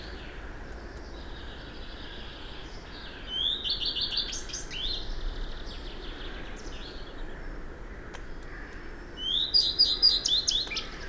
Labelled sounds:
Common Redstart (Phoenicurus phoenicurus)
- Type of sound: song
- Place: Ryedale District (near West Heslerton), North Yorkshire, England, United Kingdom
- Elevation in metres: 150
- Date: 2011-05-17 05:19